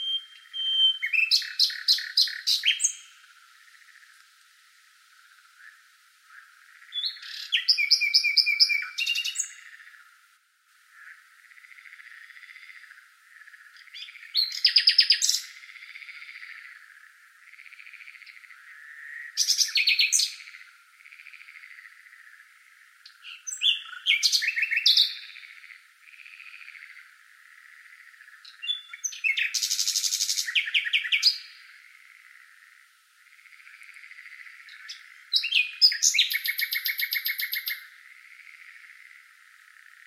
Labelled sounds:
Common Nightingale (Luscinia megarhynchos)
- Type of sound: song